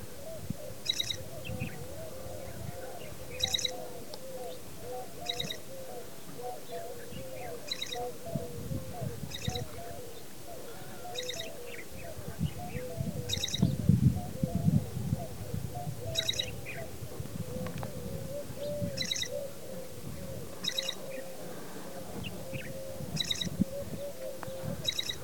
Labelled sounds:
Great Grey Shrike (Lanius excubitor)
- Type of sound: call